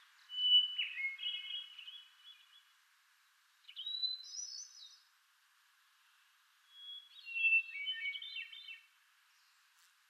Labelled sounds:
Hermit Thrush (Catharus guttatus)